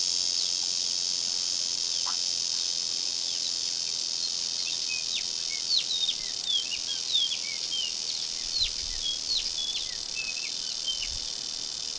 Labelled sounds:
Rufous-sided Gerygone (Gerygone dorsalis)
- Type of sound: song
- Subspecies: fulvescens
- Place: Elo village area, Sermata Island, Maluku Barat Daya, Maluku, Indonesia
- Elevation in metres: 100
- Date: 2010-11-03 08:30